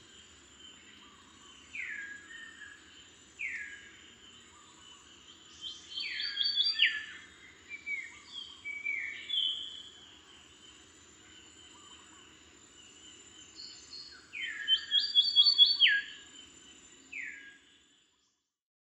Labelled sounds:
Mangrove Whistler (Pachycephala cinerea)
- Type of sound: song